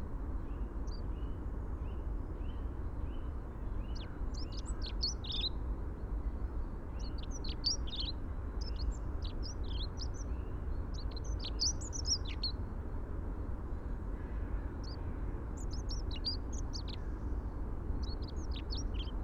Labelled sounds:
Dunnock (Prunella modularis)